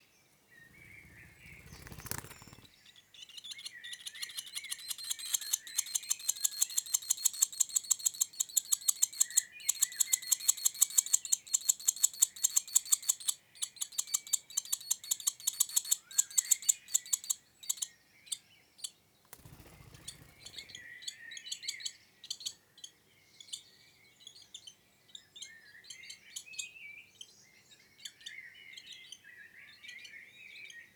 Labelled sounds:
Barn Swallow (Hirundo rustica)
- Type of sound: call
- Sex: female, male
- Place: Hessay, York, England, United Kingdom
- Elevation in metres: 20
- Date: 2021-05-18 04:30
- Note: calls pair at nest site during nest-building; very close, mic at 20cm; unmodified recording